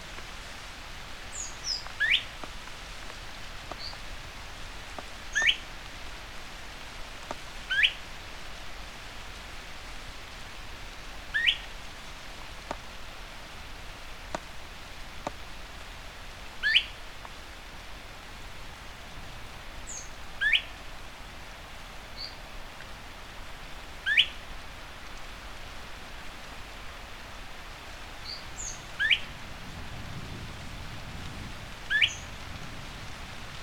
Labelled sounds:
Blue-backed Manakin (Chiroxiphia pareola)
- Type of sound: song